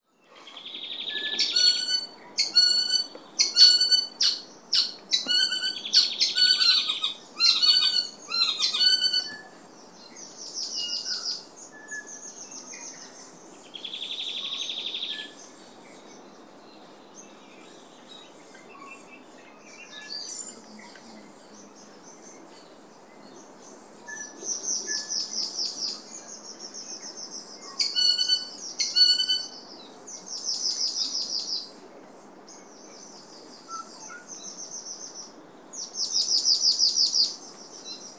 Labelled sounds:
North Island Saddleback (Philesturnus rufusater)
- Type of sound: song
- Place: Tiritiri Matangi Island, New Zealand
- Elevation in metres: 60
- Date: 2018-11-28 11:00